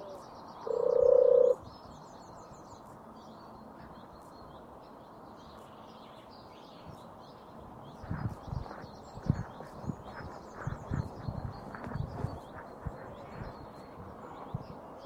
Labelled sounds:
European Turtle Dove (Streptopelia turtur)
- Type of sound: song